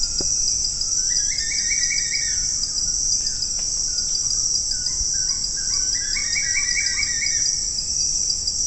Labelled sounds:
Bright-rumped Attila (Attila spadiceus)
- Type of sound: song
- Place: Inkaterra Guides Field Station, Tambopata, Madre de Dios, Peru
- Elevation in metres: 200
- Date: 2019-09-04 17:00